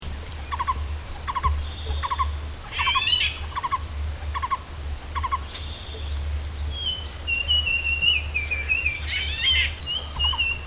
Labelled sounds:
Blue-throated Barbet (Psilopogon asiaticus)
- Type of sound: song
- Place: Kaski (near Pokhara), Gandaki, Western Development Region, Nepal
- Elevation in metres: 1200
- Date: 2007-03-27 07:00